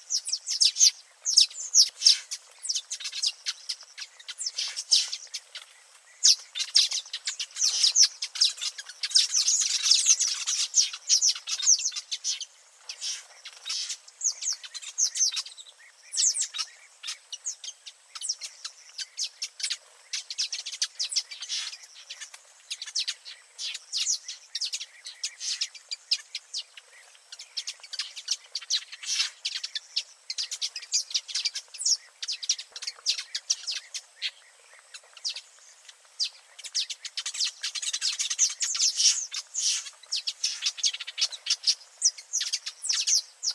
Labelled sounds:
Black-headed Weaver (Ploceus melanocephalus)